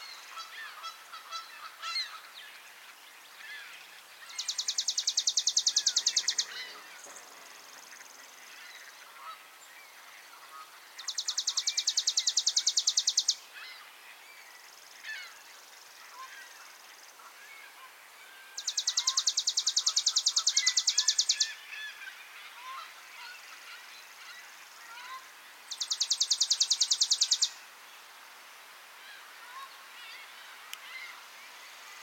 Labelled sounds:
Chipping Sparrow (Spizella passerina)
- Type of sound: song